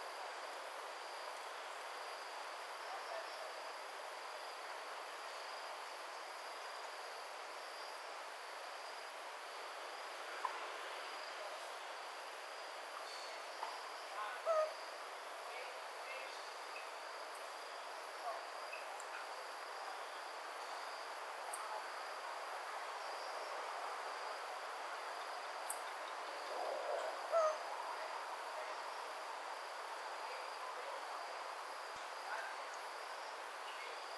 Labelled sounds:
Sunda Scops Owl (Otus lempiji)
- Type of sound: song